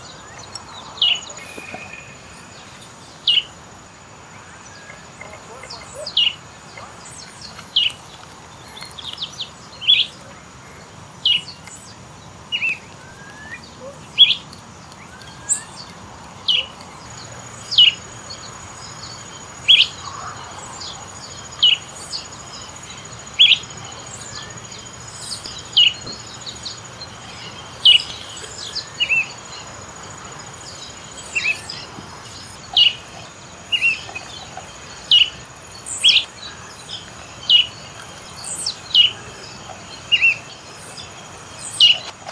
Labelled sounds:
Bran-colored Flycatcher (Myiophobus fasciatus)
- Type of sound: song